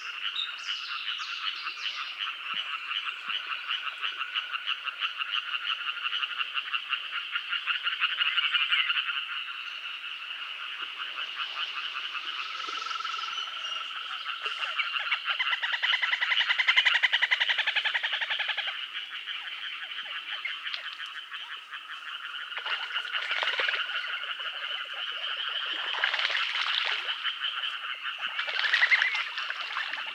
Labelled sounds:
Little Grebe (Tachybaptus ruficollis)